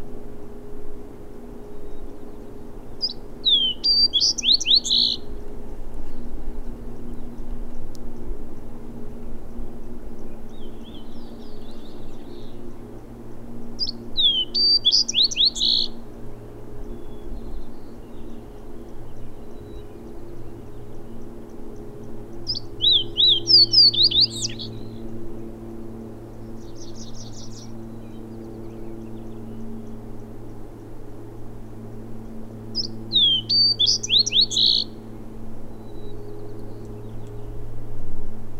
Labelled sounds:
Slate-colored Fox Sparrow (Passerella schistacea)
- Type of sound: song